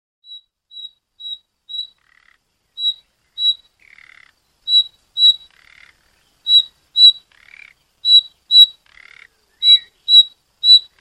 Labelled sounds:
Common Nightingale (Luscinia megarhynchos)
- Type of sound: call
- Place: Kozi moghili, Strelcha, Pazardzhik Province, Bulgaria
- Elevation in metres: 650
- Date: 2015-06-02 20:05